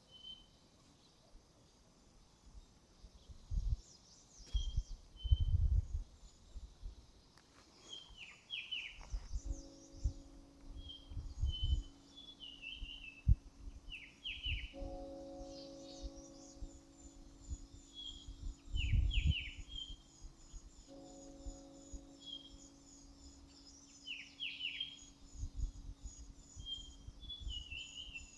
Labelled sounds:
Blyth's Shrike-babbler (Pteruthius aeralatus)